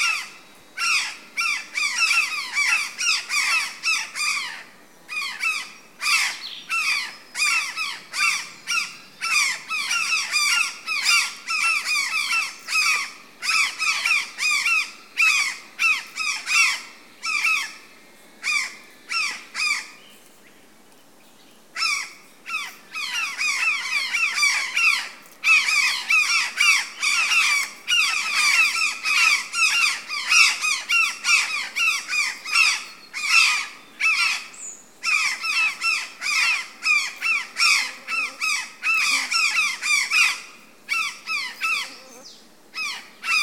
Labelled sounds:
Azure Jay (Cyanocorax caeruleus)
- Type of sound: alarm call